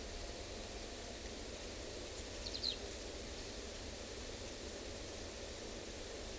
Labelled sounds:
Eurasian Skylark (Alauda arvensis)
- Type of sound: nocturnal flight call
- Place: la Ville Allio Plourhan, Côtes-d'Armor, Bretagne, France
- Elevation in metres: 80
- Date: 2022-10-19 01:00